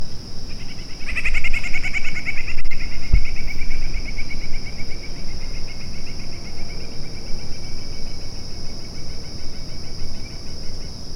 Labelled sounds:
Norfolk Parakeet (Cyanoramphus cookii)
- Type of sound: flight call
- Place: Mt Bates track, Norfolk Island National Park, Australia
- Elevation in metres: 280
- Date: 2016-02-26 12:30